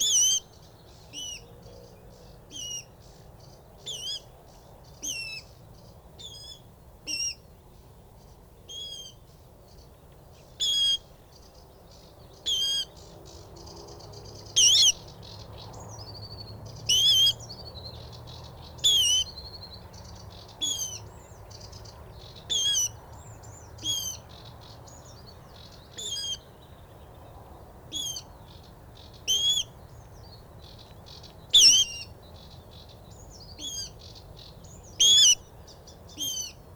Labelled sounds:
Water Rail (Rallus aquaticus)